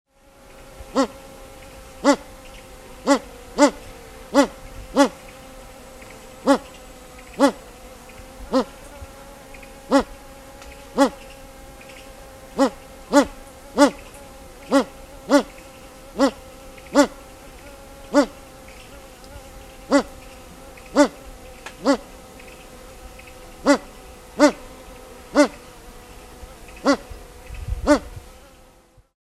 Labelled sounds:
Rufescent Tiger Heron (Tigrisoma lineatum)
- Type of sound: call
- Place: Estancia Caparu, Santa Cruz, Bolivia
- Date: 2006-03-13